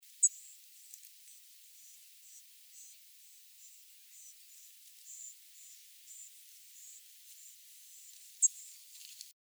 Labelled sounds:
Savannah Sparrow (Passerculus sandwichensis)
- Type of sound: call
- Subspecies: sanctorum
- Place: Isla San Benito Oeste, Baja California, Mexico
- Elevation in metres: 10
- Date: 2019-02-09 08:44